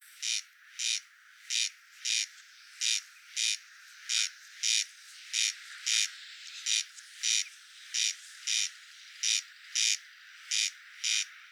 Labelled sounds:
Corn Crake (Crex crex)
- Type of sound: song
- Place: Utrecht, Soestw./Antonius Zkh (near Utrecht), Utrecht, Utrecht, Netherlands
- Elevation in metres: 0
- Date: 2016-05-19 19:15